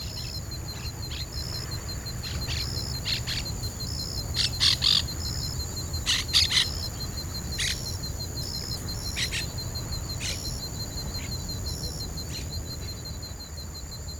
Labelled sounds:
Monk Parakeet (Myiopsitta monachus)
- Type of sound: flight call
- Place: Victoria, Entre Ríos, Argentina
- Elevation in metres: 10
- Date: 2021-04-29 11:00